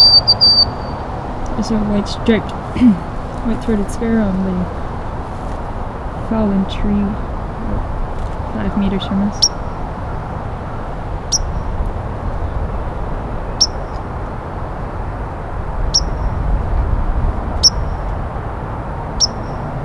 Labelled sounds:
White-throated Sparrow (Zonotrichia albicollis)
- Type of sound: song